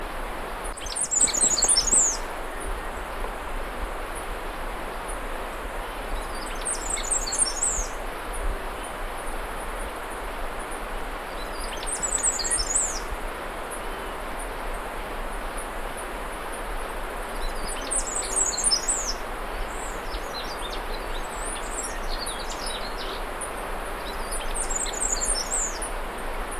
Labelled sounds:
Mountain Wren (Troglodytes solstitialis)
- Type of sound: song
- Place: Tablas Monte, Cochabamba 2500 -, Bolivia
- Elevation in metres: 3000
- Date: 1994-12-28 08:30